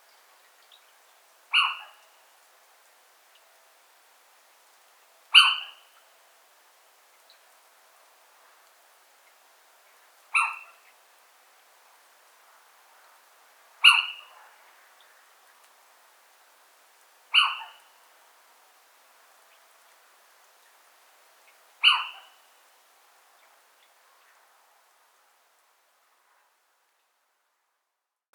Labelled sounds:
Little Owl (Athene noctua)
- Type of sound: song